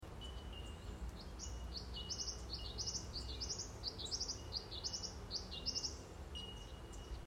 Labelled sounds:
Brown Gerygone (Gerygone mouki)
- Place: Murrays Beach, City of Lake Macquarie, New South Wales, Australia
- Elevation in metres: 70
- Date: 2022-08-08 08:00
- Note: A bird calling from a forest gully. It sounds like a Scrub Wren (Sericornis) to me